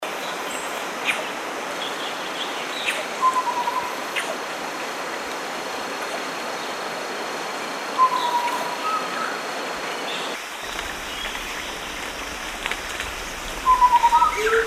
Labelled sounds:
Green-billed Coucal (Centropus chlororhynchos)
- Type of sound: call, song
- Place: Kudawa area, Sri Lanka
- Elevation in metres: 150
- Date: 2007-03-04 07:30
- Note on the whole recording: Adult bird and full-grown juvenile, in creepers and vines in dense secondary vegetation. Above Koskulana Ganga river. The soft call is from the juvenile bird